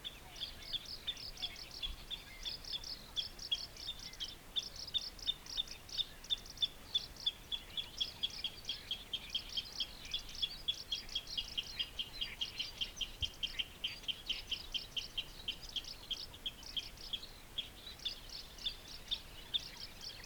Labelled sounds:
Water Rail (Rallus aquaticus)
- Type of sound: call
- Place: Madinatal Umran, Al-Ahsa, Eastern Province, Saudi Arabia
- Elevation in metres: 110
- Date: 2021-04-23 07:00